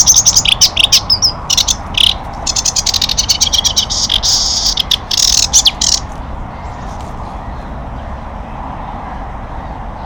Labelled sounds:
Sedge Warbler (Acrocephalus schoenobaenus)
- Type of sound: song